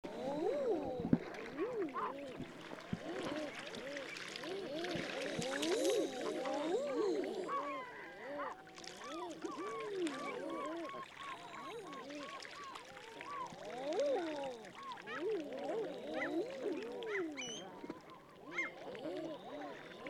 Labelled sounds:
Common Eider (Somateria mollissima)
- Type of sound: call
- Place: wad bij Lange Paal, Vlieland, Netherlands
- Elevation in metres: 0
- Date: 2010-05-01
- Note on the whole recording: a groups of male and female Eiders bathing